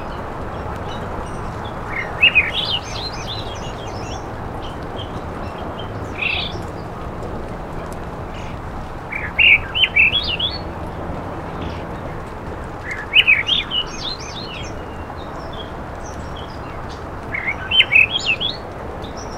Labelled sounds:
Swainson's Thrush (Catharus ustulatus)